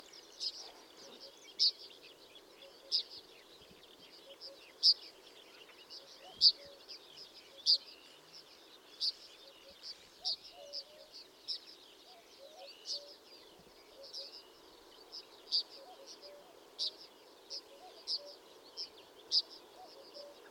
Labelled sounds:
Blyth's Pipit (Anthus godlewskii)
- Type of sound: alarm call
- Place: Binder, Khentii, Mongolia
- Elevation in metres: 1200
- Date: 2018-06-24 07:00